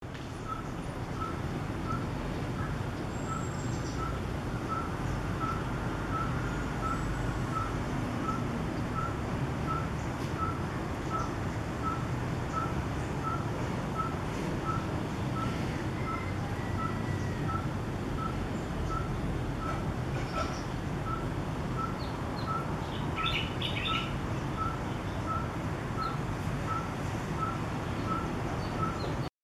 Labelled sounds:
Yellow-fronted Tinkerbird (Pogoniulus chrysoconus)
- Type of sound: song
- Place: SIM, Burkina Faso
- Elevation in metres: 300
- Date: 2018-11-10 07:00
- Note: From tree in courtyard